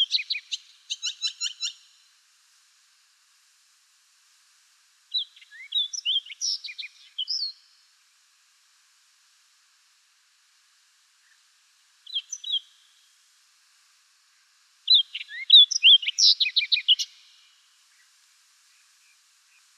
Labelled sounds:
Orchard Oriole (Icterus spurius)